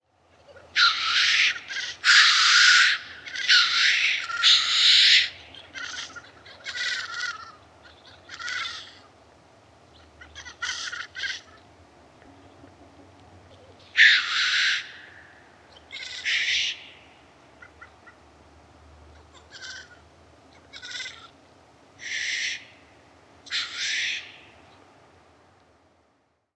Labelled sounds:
Black Grouse (Lyrurus tetrix)
- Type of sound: song
- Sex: male
- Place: Kåddis, Umeå, Västerbottens län, Sweden
- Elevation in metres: 60
- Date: 2022-10-31 08:00